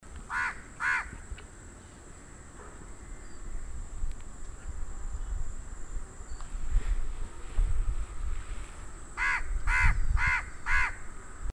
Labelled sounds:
House Crow (Corvus splendens)
- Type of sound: call
- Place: Divar Island, North Goa, Goa, India
- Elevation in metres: 0
- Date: 2017-12-17 08:30